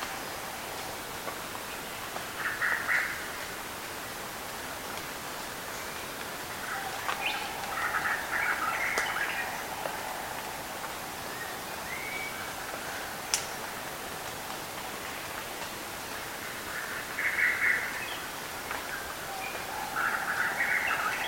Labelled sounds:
Little Greenbul (Eurillas virens)
- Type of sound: song